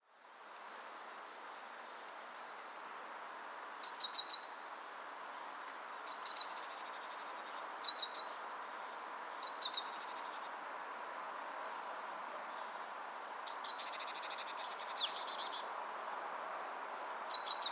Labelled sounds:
Great Tit (Parus major)
- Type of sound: call, song
- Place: Ardetzenberg, Feldkirch, Vorarlberg, Austria
- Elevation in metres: 550
- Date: 2022-01-23 11:30